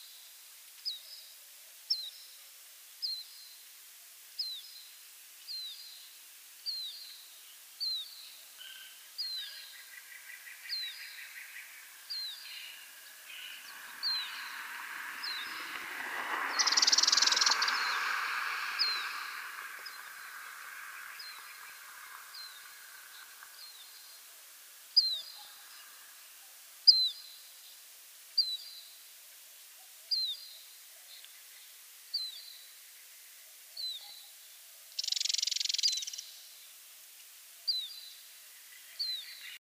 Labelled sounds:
Black Phoebe (Sayornis nigricans)
- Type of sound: song